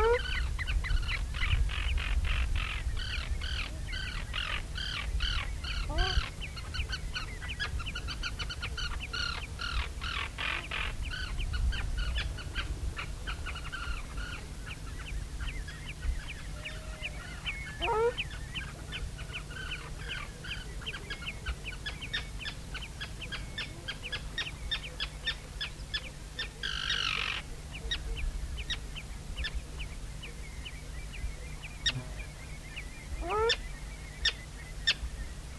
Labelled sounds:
Ruddy Shelduck (Tadorna ferruginea)
- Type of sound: call